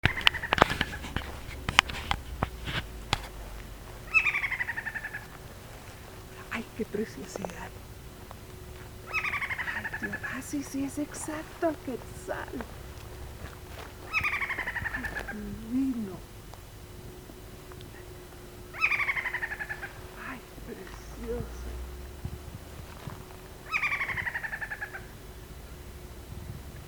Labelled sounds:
Golden-headed Quetzal (Pharomachrus auriceps)
- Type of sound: alarm call, call
- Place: BioAndina Reserve entrance Road, Guasca, Cundinamarca, Colombia
- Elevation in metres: 2500
- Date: 2013-11-20 07:00